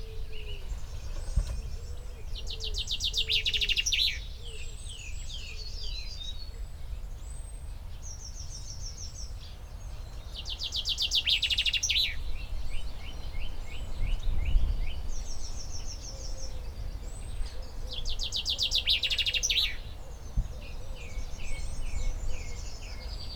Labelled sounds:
Common Chaffinch (Fringilla coelebs)